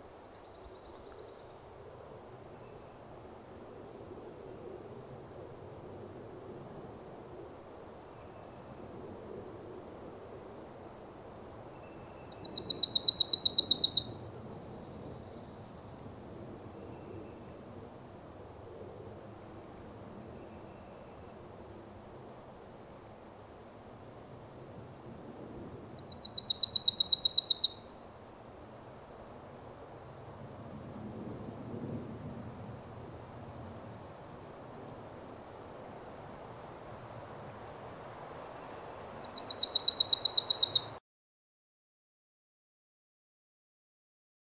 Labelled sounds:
Pine Warbler (Setophaga pinus)
- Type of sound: song